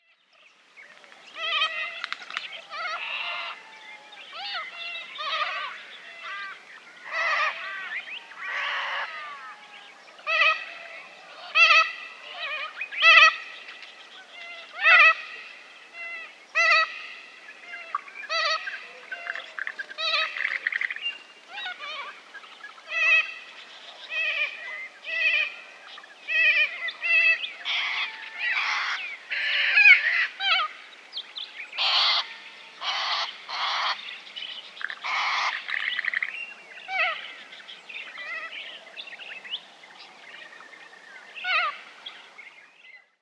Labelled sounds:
Little Corella (Cacatua sanguinea)
- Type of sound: call
- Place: Tibooburra, New South Wales, Australia
- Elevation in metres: 190
- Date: 2016-09-06 08:00